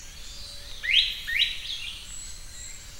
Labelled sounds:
Blue-backed Manakin (Chiroxiphia pareola)
- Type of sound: song
- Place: Crasto forest, Sergipe, Brazil
- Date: 2004-02-03 08:00
- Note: ID certainty 100%. (Archiv. tape 306 side A track 14 seq. B)